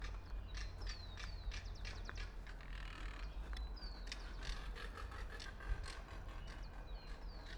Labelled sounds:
Rufous-collared Sparrow (Zonotrichia capensis)
- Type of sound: song
- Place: Lago Argentino Department, Santa Cruz Province, Argentina
- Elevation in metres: 240
- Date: 2017-12-07 09:30